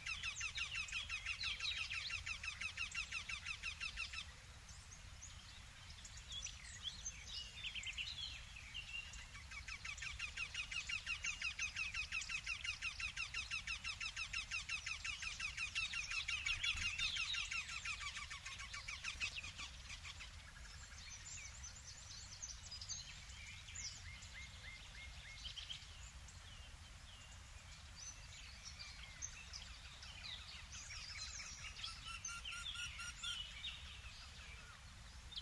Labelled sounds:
Eurasian Wryneck (Jynx torquilla)
- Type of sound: song